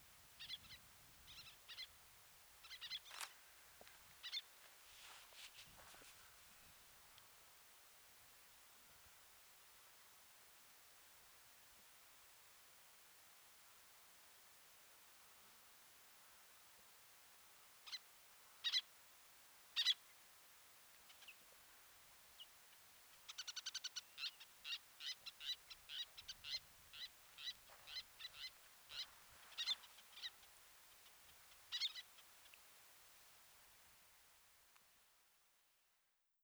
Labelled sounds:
Saunders's Tern (Sternula saundersi)
- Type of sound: flight call
- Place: Sharma, Duba, Tabuk Province, Saudi Arabia
- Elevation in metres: 0
- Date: 2023-03-28 09:00